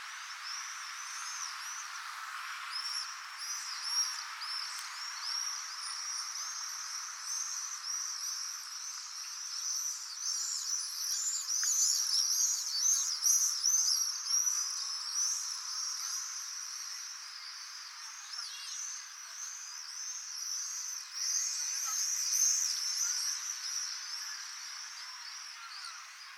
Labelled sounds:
Pallid Swift (Apus pallidus)
- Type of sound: flight call
- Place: Corte, France
- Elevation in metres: 420
- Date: 2023-06-29 15:30